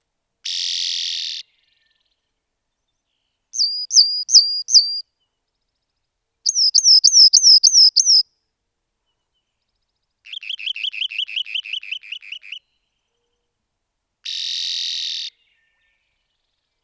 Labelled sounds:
Rock Wren (Salpinctes obsoletus)
- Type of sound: song